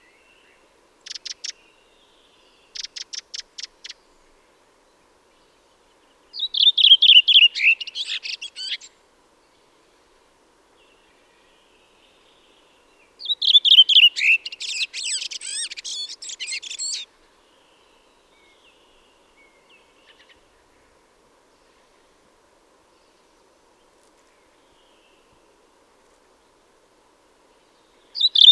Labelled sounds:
Redwing (Turdus iliacus)